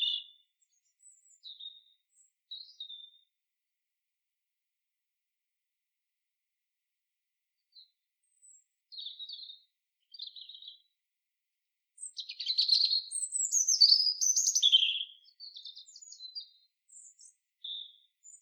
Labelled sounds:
European Robin (Erithacus rubecula)
- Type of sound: song